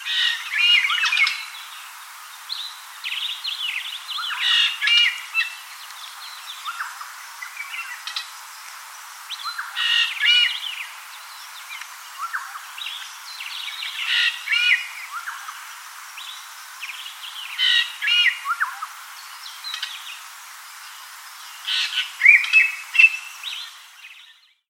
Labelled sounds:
Fork-tailed Drongo (Dicrurus adsimilis)
- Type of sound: call
- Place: Port Alfred, Eastern Cape, South Africa
- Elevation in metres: 0
- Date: 2016-10-13 06:43